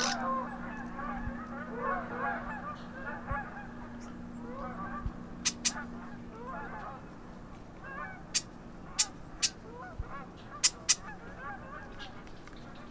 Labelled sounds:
Marsh Wren (Cistothorus palustris)
- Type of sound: juvenile male Recorded on a Marantz PMD661 recorder using a Sennheiser ME66 microphone. playback-used:no